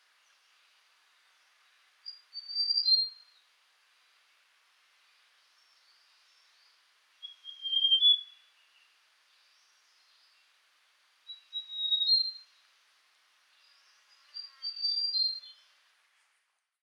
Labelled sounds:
Mountain Tailorbird (Phyllergates cucullatus)
- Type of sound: song